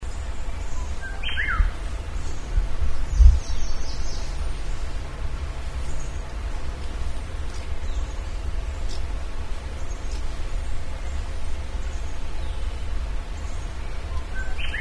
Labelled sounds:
Whiskered Wren (Pheugopedius mystacalis)
- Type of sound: song
- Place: San Bernardo (Cundinamarca), Colombia
- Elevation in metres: 2500
- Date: 2008-08-03